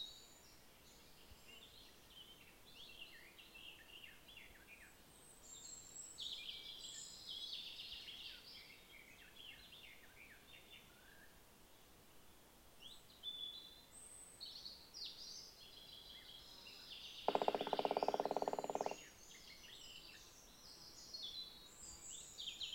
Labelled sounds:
Black Woodpecker (Dryocopus martius)
- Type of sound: drumming